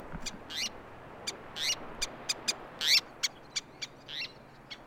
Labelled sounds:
Least Tern (Sternula antillarum)
- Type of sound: call
- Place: Plymouth Beach, Plymouth, Plymouth County, Massachusetts, United States
- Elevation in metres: 0
- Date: 2010-07-13
- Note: Call made while mobbing something too close to its nest